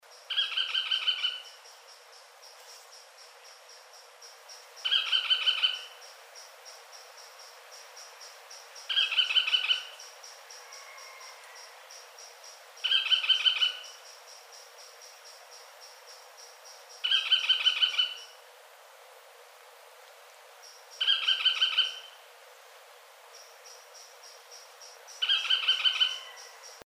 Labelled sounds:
White-eyed Foliage-gleaner (Automolus leucophthalmus)
- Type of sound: song
- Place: Barão de Cocais, Minas Gerais State, Brazil
- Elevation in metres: 1
- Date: 2010-06-05 07:15